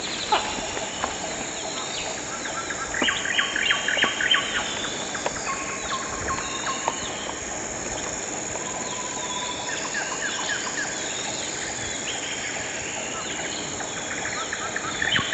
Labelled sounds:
Wrinkled Hornbill (Rhabdotorrhinus corrugatus)
- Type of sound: call
- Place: Jalan Badas, Belait, Brunei
- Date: 2021-05-25 07:17
- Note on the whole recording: Quite certainly a different individual from my other recording taken three minutes ago. Acknowledgements: I took this sound recording during a fieldwork as a member of the Avian Evolution Lab from the National University of Singapore. Also thanks to Laura and Ulmar for coordinating the fieldwork